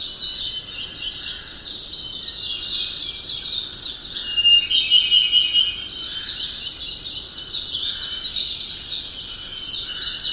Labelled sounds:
Ryukyu Robin (Larvivora komadori)